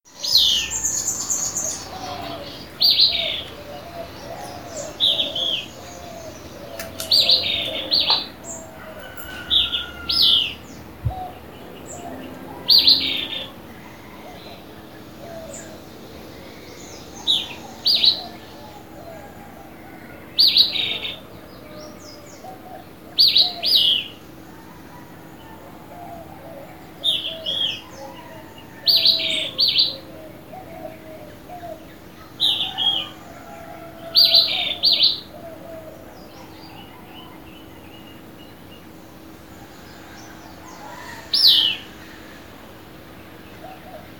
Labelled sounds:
Caribbean Elaenia (Elaenia martinica)
- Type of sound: dawn song
- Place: El Cove, San Andrés y Providencia, Colombia
- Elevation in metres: 10
- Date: 2019-12-16 06:15